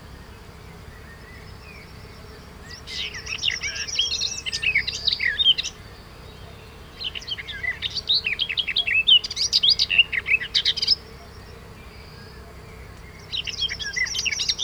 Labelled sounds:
Garden Warbler (Sylvia borin)